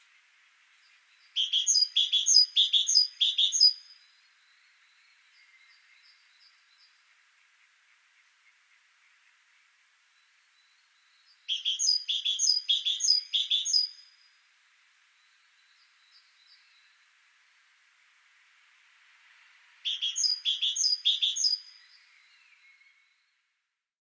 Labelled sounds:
Great Tit (Parus major)